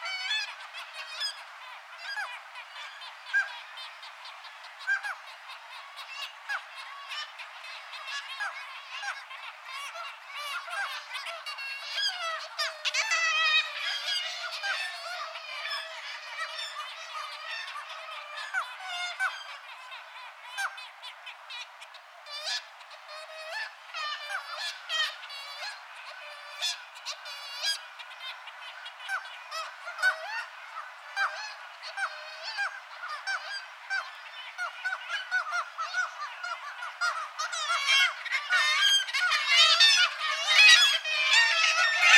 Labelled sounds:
Black-legged Kittiwake (Rissa tridactyla)
- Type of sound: call